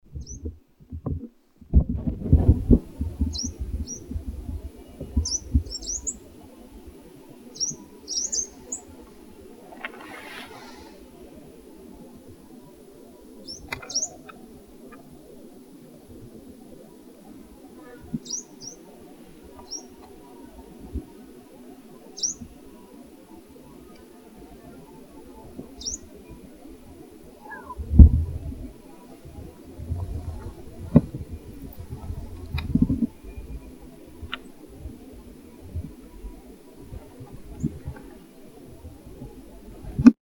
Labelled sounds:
Sichuan Leaf Warbler (Phylloscopus forresti)
- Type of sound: call
- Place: Tilam Top, Walong, Arunachal Pradesh, India
- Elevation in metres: 1800
- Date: 2021-01-17 08:00
- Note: Found in a flock with some other unidentified Phylloscopus Warblers.The call was longer than that of Lemon-rumped Warbler and was the key to identification. The birds also responded well to playback of Sichuan Leaf Warbler. Similar calls were heard elsewhere around the area on several occassions on this trip. All of the Lemon-rumped type birds in the area had calls that resembled Sichuan Leaf Warbler